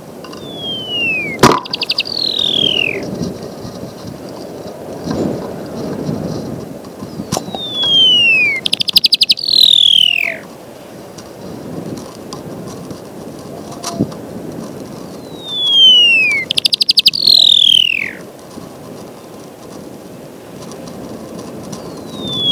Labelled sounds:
African Rock Pipit (Anthus crenatus)
- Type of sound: song